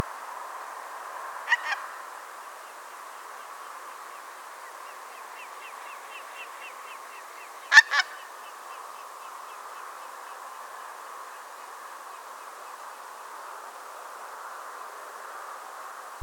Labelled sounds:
Greater White-fronted Goose (Anser albifrons)
- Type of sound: flight call
- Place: Maarn, Utrechtse Heuvelrug, Utrecht, Netherlands
- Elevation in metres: 10
- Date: 2018-11-17 04:00